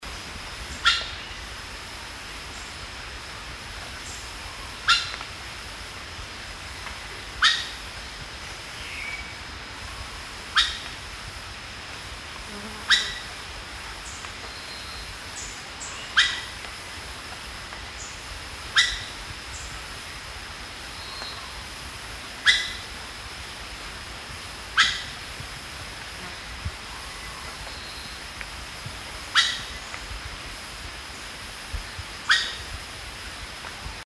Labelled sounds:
Makira Honeyeater (Meliarchus sclateri)
- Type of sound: call
- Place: Baranaigasi Ridge, Makira, Solomon Islands
- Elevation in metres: 900
- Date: 2006-12-03 07:00
- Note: Not seen. Tape ref. A 466-476